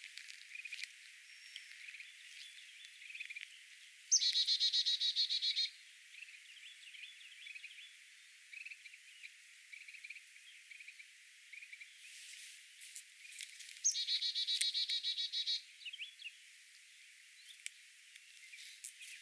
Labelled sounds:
Carolina Chickadee (Poecile carolinensis)
- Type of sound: call